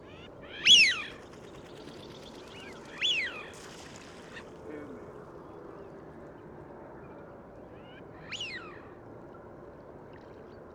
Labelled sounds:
Eurasian Wigeon (Mareca penelope)
- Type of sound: call
- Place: RSPB Frampton Marsh (near Wyberton), Lincolnshire, England, United Kingdom
- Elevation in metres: 10
- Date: 2024-01-14 09:30